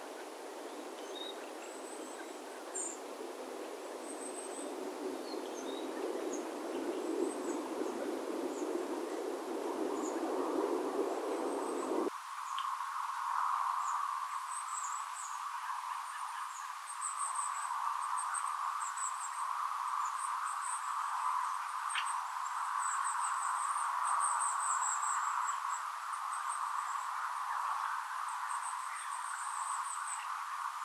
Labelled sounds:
Goldcrest (Regulus regulus)
- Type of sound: call